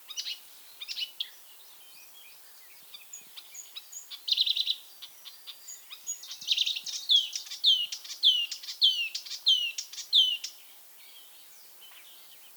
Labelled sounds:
Marsh Warbler (Acrocephalus palustris)